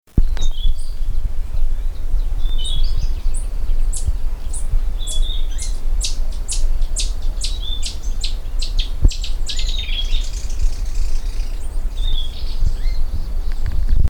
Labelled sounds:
Common Bush Tanager (Chlorospingus flavopectus)
- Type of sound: song
- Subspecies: cinereocephalus
- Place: Paty trail, Huanuco, Peru
- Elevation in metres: 2000
- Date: 2003-11-18 16:30